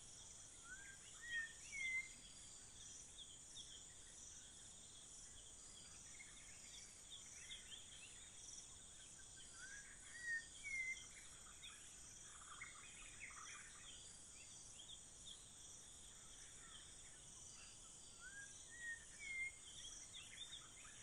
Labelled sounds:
White-tailed Alethe (Alethe diademata)
- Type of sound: song